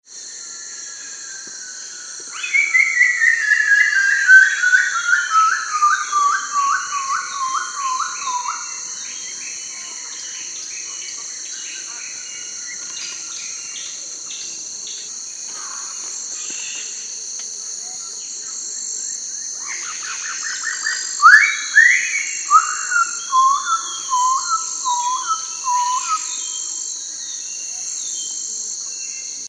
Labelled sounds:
Pale-billed Sicklebill (Drepanornis bruijnii)
- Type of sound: song
- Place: Taja, Papua, Indonesia
- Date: 2009-08-04